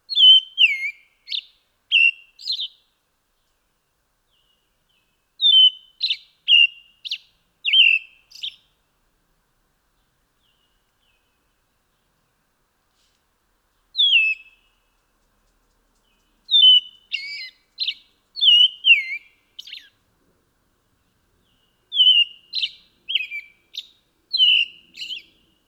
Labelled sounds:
American Robin (Turdus migratorius)
- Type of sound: song